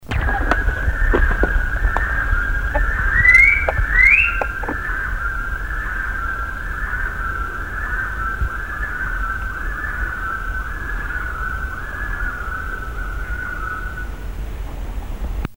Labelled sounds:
Black-fronted Wood Quail (Odontophorus atrifrons)
- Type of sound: song
- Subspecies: atrifrons
- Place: Estacion San Lorenzo arriba (PNN Sierra Nevada de Santa Marta), Vereda San Lorenzo, Mpio San Lorenzo, Magdalena, Colombia
- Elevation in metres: 2300
- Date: 2000-11-02
- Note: Also Grallaria bangsi